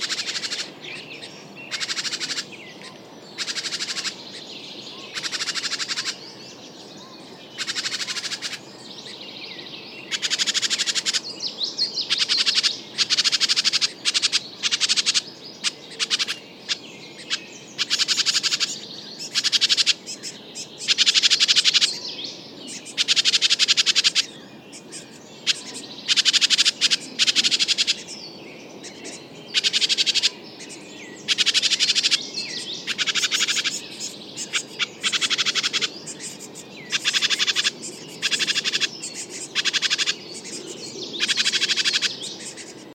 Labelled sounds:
House Wren (Troglodytes aedon)
- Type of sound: call